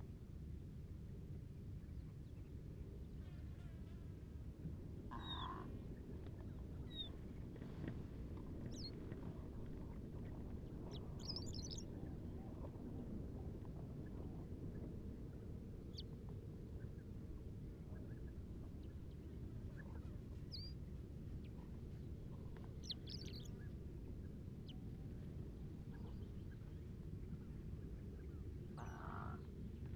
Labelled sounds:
Temminck's Lark (Eremophila bilopha)
- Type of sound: call